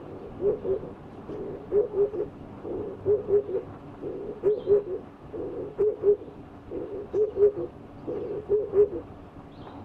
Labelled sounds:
Red-eyed Dove (Streptopelia semitorquata)
- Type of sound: call
- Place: Grahamstown, Western District, Eastern Cape, South Africa
- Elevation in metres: 600
- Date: 2016-05-06 13:00